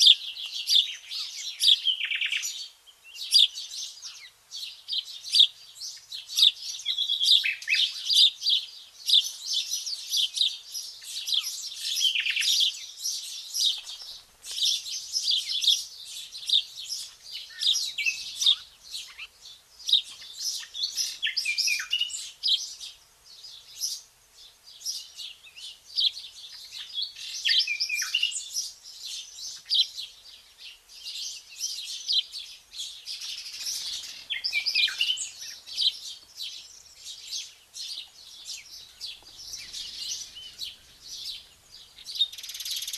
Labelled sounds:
House Sparrow (Passer domesticus)